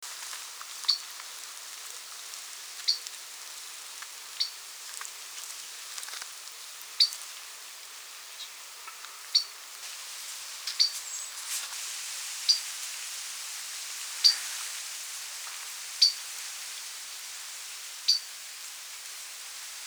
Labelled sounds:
Blue Grosbeak (Passerina caerulea)
- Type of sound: call
- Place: Riberia Poco do Agua, Corvo, Açores, Portugal
- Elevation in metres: 380
- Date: 2018-10-17 15:00